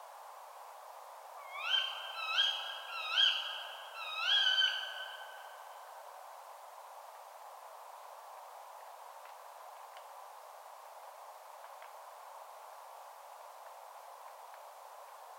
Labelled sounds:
Tawny Owl (Strix aluco)
- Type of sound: call
- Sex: female
- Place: Siebentischwald, Augsburg, Bavarian Swabia, Bavaria, Germany
- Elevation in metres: 500
- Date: 2015-09-05 21:30
- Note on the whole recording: " call 3 females" -- ein mixed forest - :sound was trapped. - same birds as XC279531 and XC279532